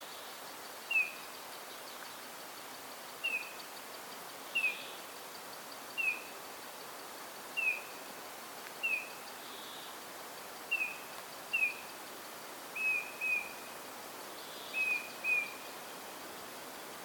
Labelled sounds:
Eurasian Bullfinch (Pyrrhula pyrrhula)
- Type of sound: call
- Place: Berg Municipality, Jämtlands län, Sweden
- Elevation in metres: 800
- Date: 2023-06-23